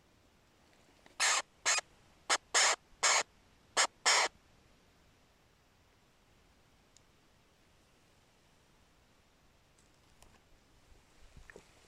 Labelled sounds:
Elliot's Storm Petrel (Oceanites gracilis)
- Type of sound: song